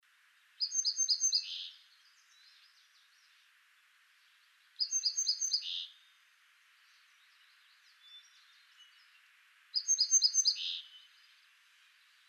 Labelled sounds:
Yellow-eyed Junco (Junco phaeonotus)
- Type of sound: song
- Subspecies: palliatus
- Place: Heliograph Peak, Pinaleno Mtns, Graham County, Arizona, United States
- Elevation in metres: 2700
- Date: 2015-06-03 19:15
- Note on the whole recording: not seen; singing from fairly low in conifers